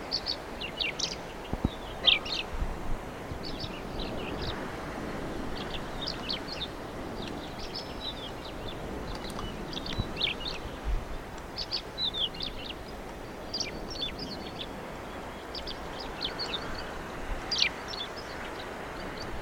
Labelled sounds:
Melodious Lark (Mirafra cheniana)